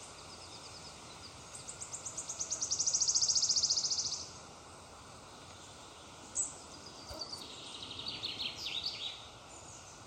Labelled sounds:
Wood Warbler (Phylloscopus sibilatrix)
- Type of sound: song